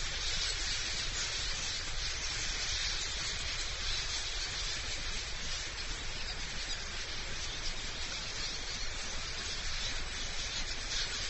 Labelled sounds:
Brambling (Fringilla montifringilla)
- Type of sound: call